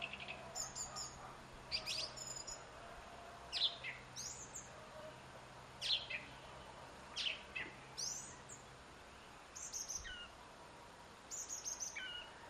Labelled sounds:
Song Thrush (Turdus philomelos)
- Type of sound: song